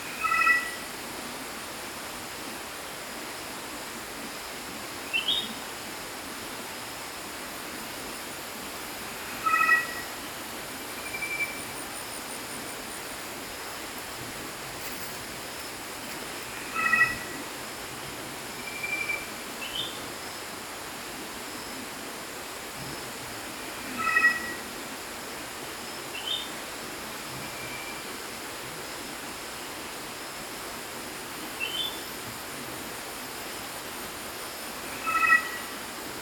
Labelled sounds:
Malayan Black Magpie (Platysmurus leucopterus)
- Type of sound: song
- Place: Tambon Phukhao Thong, Amphoe Sukhirin, Chang Wat Narathiwat, Thailand
- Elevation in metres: 180
- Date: 2022-06-29 15:30